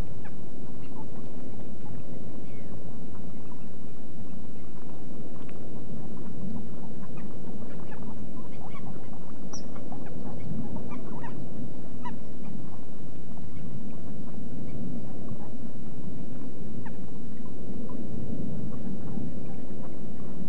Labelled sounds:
Common Kingfisher (Alcedo atthis)
- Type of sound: flight call